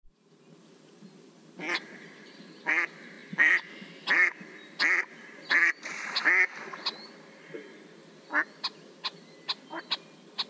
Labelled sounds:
American Black Duck (Anas rubripes)
- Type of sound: alarm call, flight call
- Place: Saint-Aimé-des-Lacs, Charlevoix-Est, Québec, Canada
- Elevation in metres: 260
- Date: 2013-07-14 06:56
- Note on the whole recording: Adult calling in flight, then giving alarm calls because of my presence. Habitat: retention basin and marsh